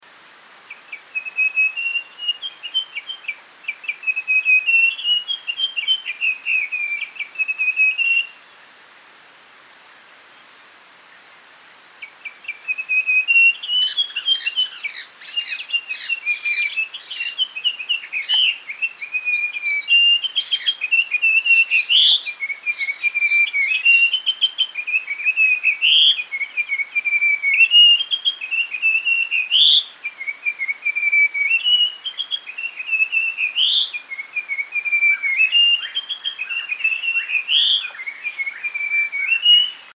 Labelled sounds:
Russet-crowned Warbler (Myiothlypis coronata)
- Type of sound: song
- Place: Tapichalaca NR, Zamora Chinchipe, Ecuador
- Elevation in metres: 2600
- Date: 2018-03-31